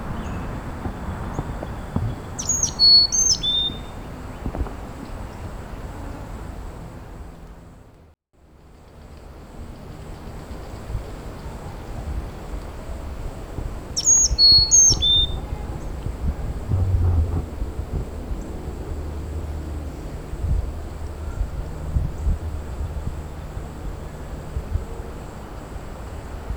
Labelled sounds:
Carolina Chickadee (Poecile carolinensis)
- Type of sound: song